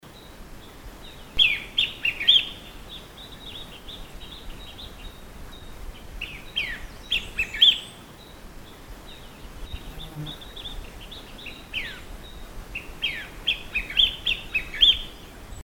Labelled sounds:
Collared Finchbill (Spizixos semitorques)
- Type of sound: song
- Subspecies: semitorques
- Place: Dongzhai Nature Reserve, Henan Province, China
- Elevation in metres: 175
- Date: 2011-04-21 10:44